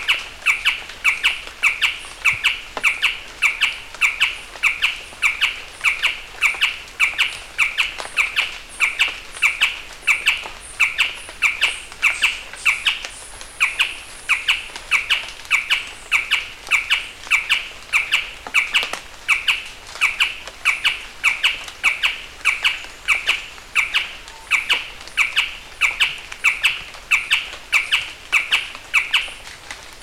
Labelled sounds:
Long-tailed Tapaculo (Scytalopus micropterus)
- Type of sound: song